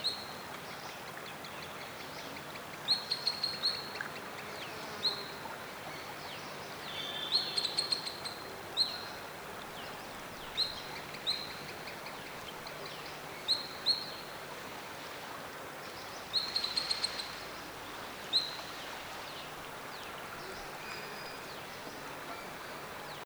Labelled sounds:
Green Sandpiper (Tringa ochropus)